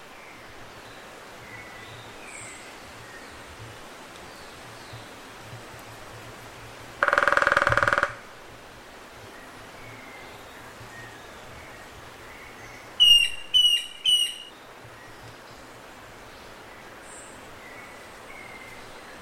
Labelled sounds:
Yellow-browed Woodpecker (Piculus aurulentus)